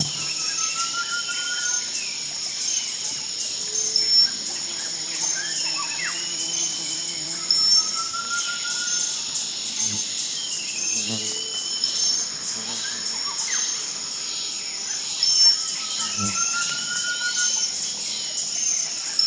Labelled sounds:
Thicket Antpitta (Hylopezus dives)
- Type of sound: song
- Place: Cana, Darien Province, Panama
- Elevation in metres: 850
- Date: 2019-05-03 06:01